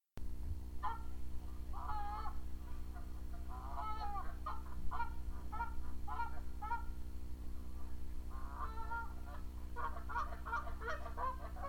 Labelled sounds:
Canada Goose (Branta canadensis)
- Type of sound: call
- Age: adult
- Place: Great Britain (near Warminster), Wiltshire, England, United Kingdom
- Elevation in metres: 110
- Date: 2021-03-05 12:00